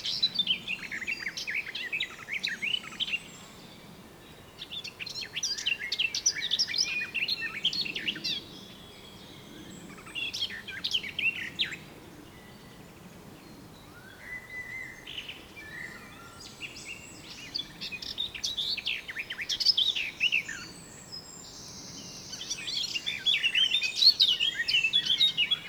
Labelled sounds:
Garden Warbler (Sylvia borin)
- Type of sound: song